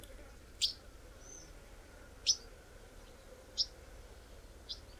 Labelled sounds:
Purple Sunbird (Cinnyris asiaticus)
- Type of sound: call
- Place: Al Batinah South Governorate, Oman
- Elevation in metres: 280
- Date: 2018-11-07 14:50